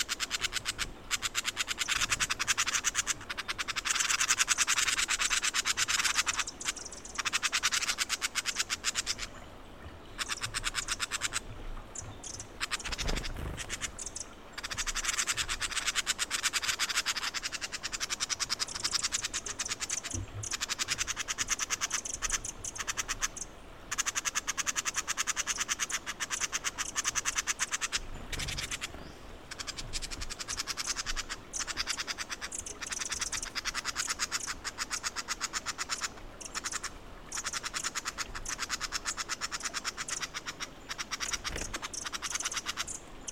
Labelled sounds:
Yellow-throated Scrubwren (Neosericornis citreogularis)